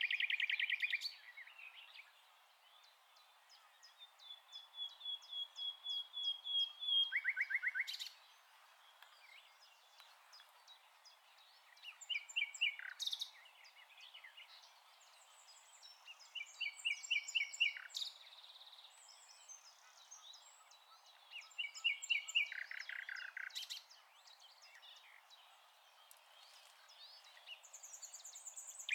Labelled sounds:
Common Nightingale (Luscinia megarhynchos)
- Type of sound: song